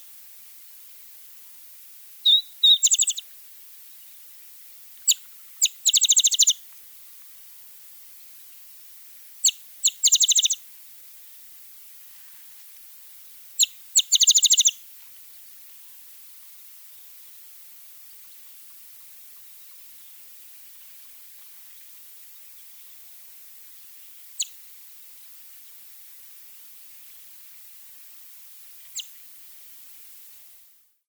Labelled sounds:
Rufous-winged Sparrow (Peucaea carpalis)